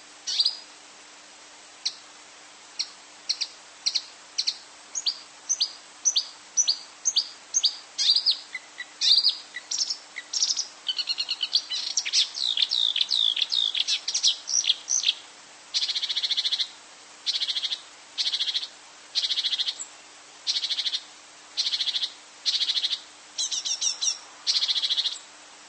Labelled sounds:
Marsh Warbler (Acrocephalus palustris)
- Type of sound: song